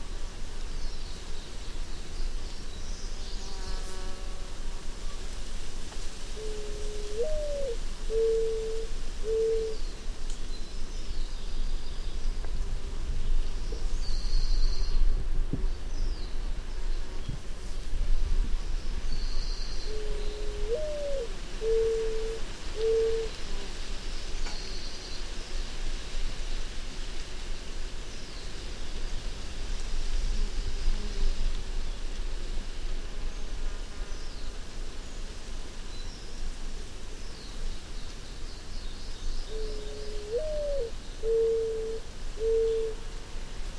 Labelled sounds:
Mourning Dove (Zenaida macroura)
- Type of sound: song